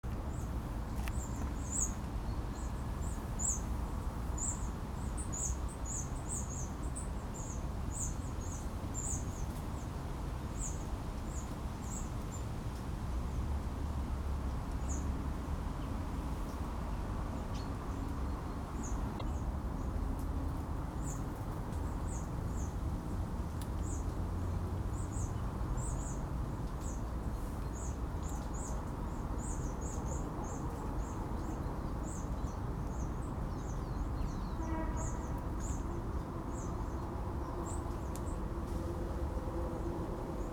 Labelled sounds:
Hawfinch (Coccothraustes coccothraustes)
- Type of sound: call
- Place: Cheboksary, gorod Cheboksary, Республика Чувашская - Чувашия, Russian Federation
- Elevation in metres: 190
- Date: 2013-09-24 08:00